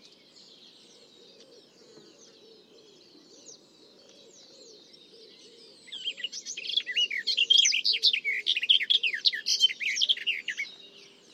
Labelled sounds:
Garden Warbler (Sylvia borin)
- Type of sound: song